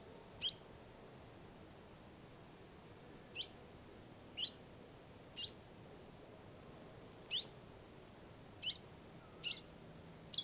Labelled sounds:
Common Chiffchaff (Phylloscopus collybita)
- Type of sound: subsong?